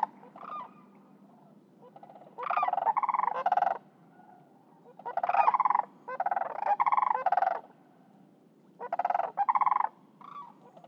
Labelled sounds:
Sandhill Crane (Antigone canadensis)
- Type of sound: call